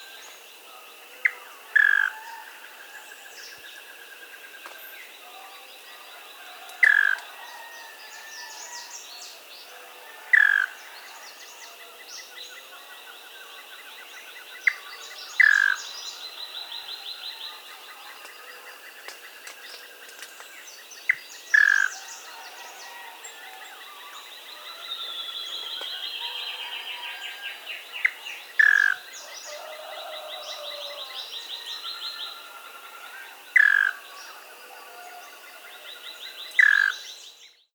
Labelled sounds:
Slaty-headed Tody-Flycatcher (Poecilotriccus sylvia)
- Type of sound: song
- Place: Mana Dulce, Cundinamarca, Colombia
- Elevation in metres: 380
- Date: 2020-05-20 07:00